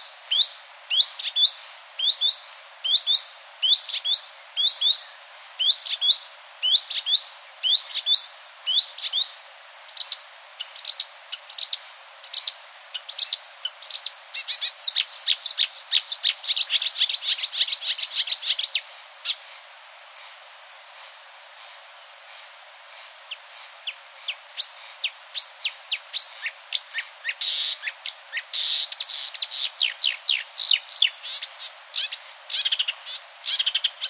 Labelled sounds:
Marsh Warbler (Acrocephalus palustris)